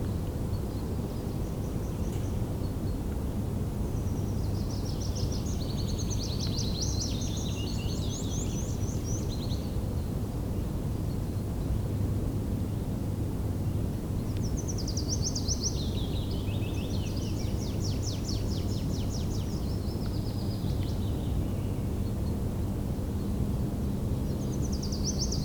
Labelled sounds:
Tree Pipit (Anthus trivialis)
- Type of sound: song